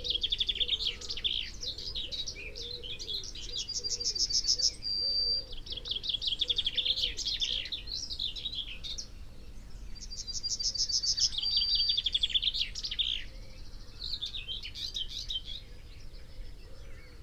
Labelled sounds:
Common Whitethroat (Curruca communis)
- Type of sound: song